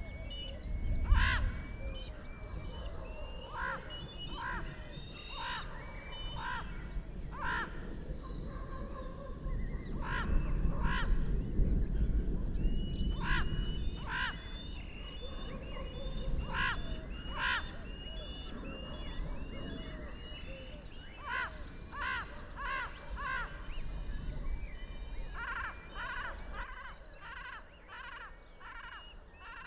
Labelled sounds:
Yellow-headed Amazon (Amazona oratrix)
- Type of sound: call